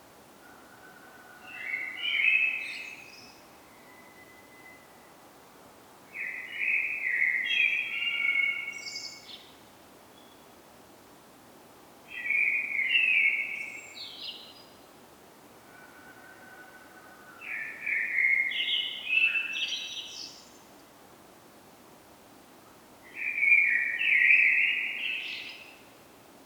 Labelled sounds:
Common Blackbird (Turdus merula)
- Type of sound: song